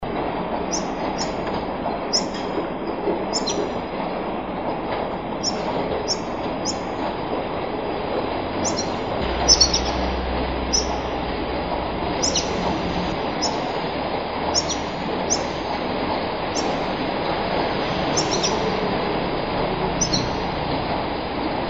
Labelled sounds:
Indonesian Serin (Chrysocorythus estherae)
- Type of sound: call
- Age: juvenile
- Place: Pujon, Malang, Jawa Timur, Indonesia
- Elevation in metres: 1200
- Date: 2014-12-10 09:00